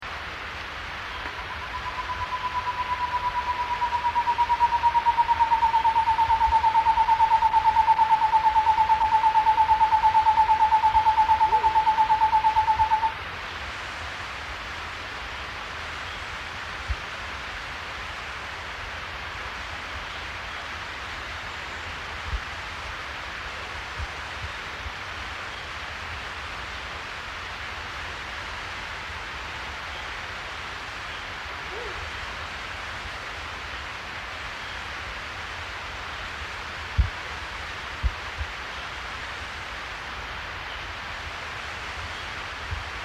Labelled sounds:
Rufescent Screech Owl (Megascops ingens)
- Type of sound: song
- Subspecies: ingens
- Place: Serranías Beu & Chepete, Pilón Lajas Biosphere R., La Paz, Bolivia
- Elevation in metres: 750
- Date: 1998-09-11 5:37
- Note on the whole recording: Dull brown small Otus with slight supercilium. Seemed like a very dull bird. At 1200 m. LNS # 79062